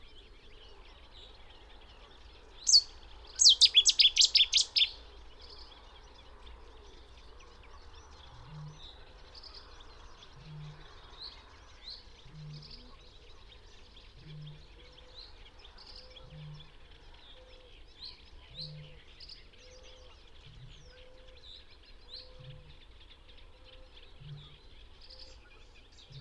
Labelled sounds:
Cetti's Warbler (Cettia cetti)
- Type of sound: song
- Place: Mendip District, Somerset, England, United Kingdom
- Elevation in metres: 0
- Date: 2017-05-14 06:35